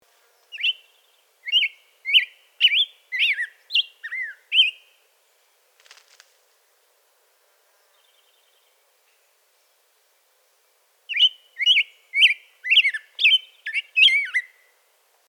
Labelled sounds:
Black-headed Grosbeak (Pheucticus melanocephalus)
- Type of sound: song
- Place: Boot Springs, Big Bend National Park, Brewster Co., Texas, United States
- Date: 2009-05-18 10:00